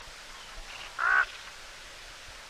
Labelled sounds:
Chihuahuan Raven (Corvus cryptoleucus)
- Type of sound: call
- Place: Sulphur springs valley, AZ, United States
- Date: 2007-02-18 12:00
- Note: ID certainty 90%. (Archiv. tape 500 side A track 360 seq. B)